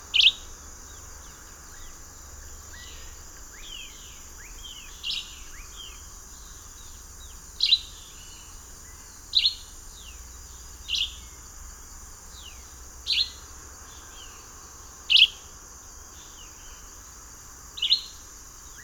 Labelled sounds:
Yellow-green Vireo (Vireo flavoviridis)
- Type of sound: song
- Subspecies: flavoviridis
- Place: Chacalal, Solidaridad, Quintana Roo, Mexico
- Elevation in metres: 0
- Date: 2018-07-30 07:30